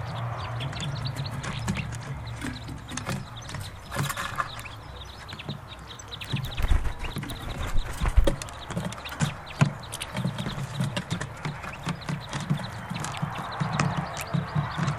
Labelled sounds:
European Goldfinch (Carduelis carduelis)